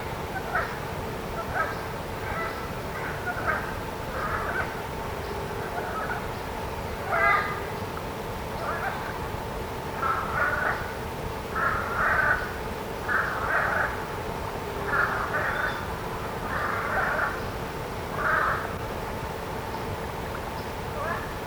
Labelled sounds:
Hyacinth Macaw (Anodorhynchus hyacinthinus)
- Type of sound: call